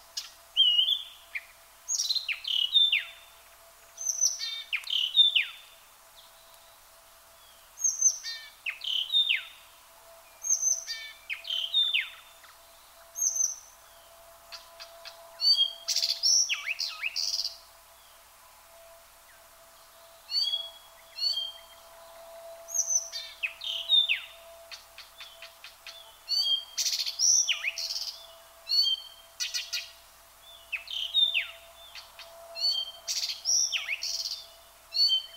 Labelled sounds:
Blyth's Reed Warbler (Acrocephalus dumetorum)